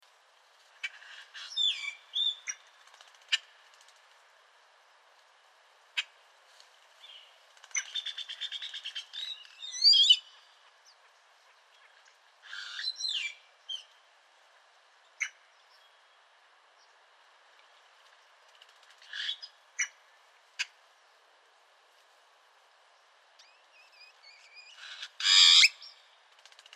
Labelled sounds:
Great-tailed Grackle (Quiscalus mexicanus)
- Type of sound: call, song
- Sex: female, male
- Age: adult
- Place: San Bernardino National Wildlife Refuge, Cochise County, Arizona, United States
- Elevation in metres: 1100
- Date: 2020-03-15 12:40
- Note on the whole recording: a half dozen birds around; a few calls from females, mostly song and display from up to three adult males in willows trees in a cattail marsh or out of sight in the cattails; interval shortened at 6:27; subspecies--nominate or intergrade (much colonization in Arizona)